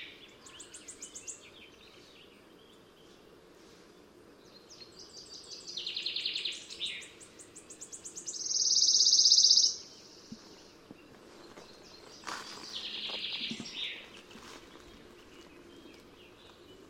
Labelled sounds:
Wood Warbler (Phylloscopus sibilatrix)
- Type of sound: song